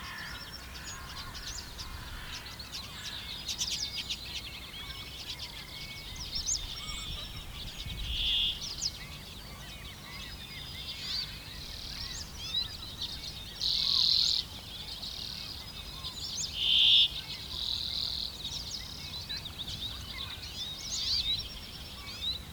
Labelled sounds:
Brambling (Fringilla montifringilla)